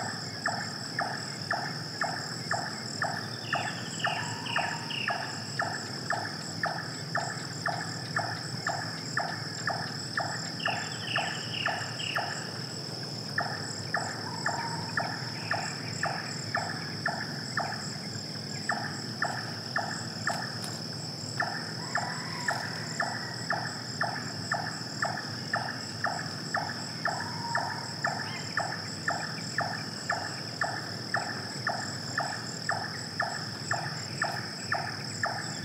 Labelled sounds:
Large-tailed Nightjar (Caprimulgus macrurus)
- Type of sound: song